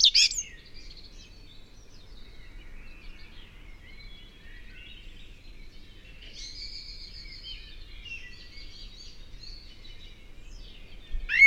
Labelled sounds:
Common Blackbird (Turdus merula)
- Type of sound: song